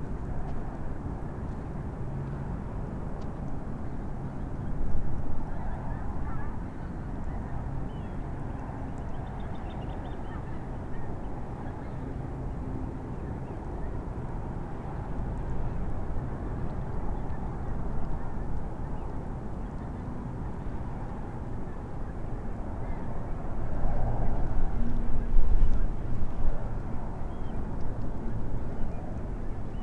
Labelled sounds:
Pink-footed Goose (Anser brachyrhynchus)